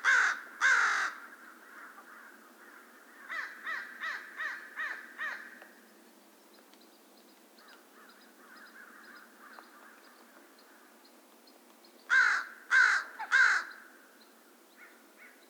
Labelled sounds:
American Crow (Corvus brachyrhynchos)
- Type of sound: call